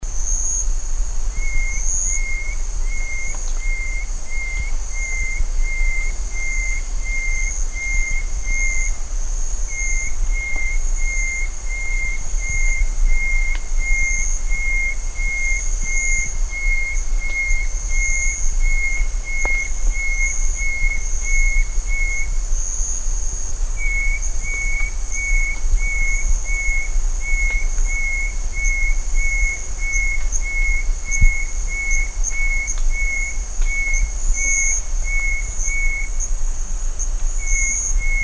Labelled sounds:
Rondonia Bushbird (Clytoctantes atrogularis)
- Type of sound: song
- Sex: female
- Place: Campos Amazônicos National Park, Machadinho d'Oeste, Rondônia, Brazil
- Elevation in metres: 100
- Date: 2014-03-30 11:30
- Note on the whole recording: One of the most enigmatic, rarest and least known birds of the Amazon Rainforest! Was one of the most awaited moments, one of the strongest and most intense feelings I have ever experienced in my life for the fanatic birder! A couple was found in an area of waterlogged soil where they mostly dense vegetation of bamboo and palm tree Lepidocaryum sp. The link to the photo of the female bird: